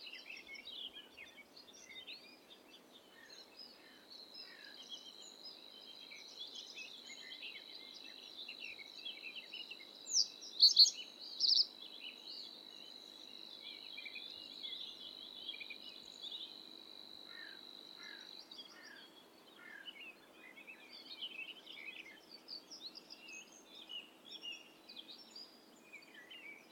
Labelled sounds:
Common Reed Bunting (Emberiza schoeniclus)
- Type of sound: begging call